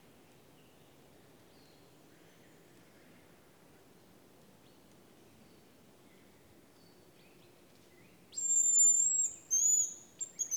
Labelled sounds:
Hazel Grouse (Tetrastes bonasia)
- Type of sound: song